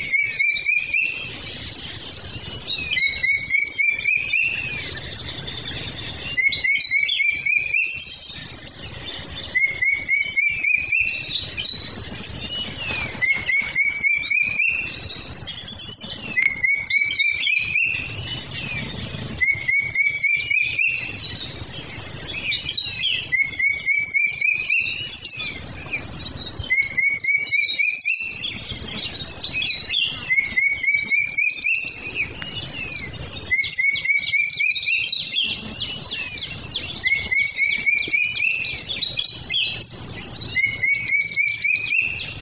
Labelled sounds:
Fork-tailed Drongo-Cuckoo (Surniculus dicruroides)